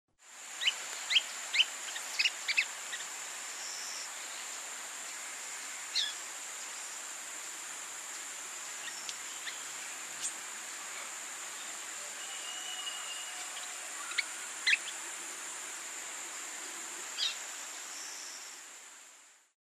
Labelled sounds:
Yellow Tyrannulet (Capsiempis flaveola)
- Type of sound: song
- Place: Los Guatuzos, Nicaragua
- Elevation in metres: 0
- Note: different call/song types